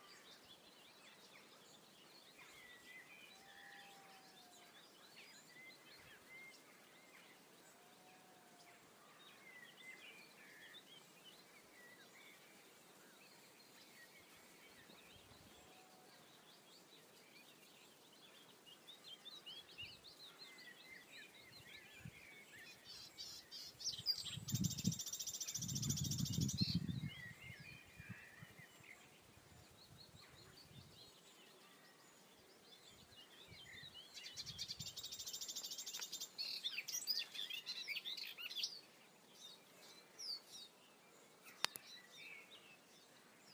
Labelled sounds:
Melodious Warbler (Hippolais polyglotta)
- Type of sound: song